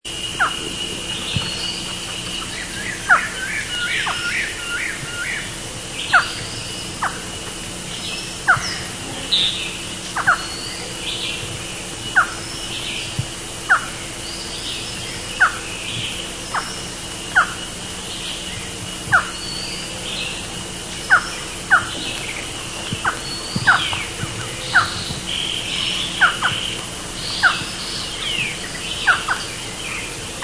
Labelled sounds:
White-shouldered Antshrike (Thamnophilus aethiops)
- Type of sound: call
- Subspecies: distans
- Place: Engenho Cachoeira Linda, Barreiros, Pernambuco, Brazil
- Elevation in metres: 80
- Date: 2006-02-18 10:30
- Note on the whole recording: Interior of forest